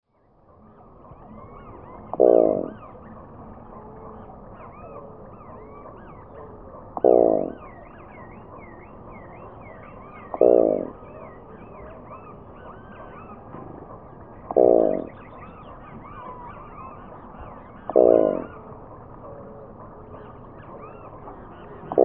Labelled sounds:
Eared Dove (Zenaida auriculata)
- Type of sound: song
- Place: Saladillo-La Rinconada, Buenos Aires, Argentina
- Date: 2001-10-18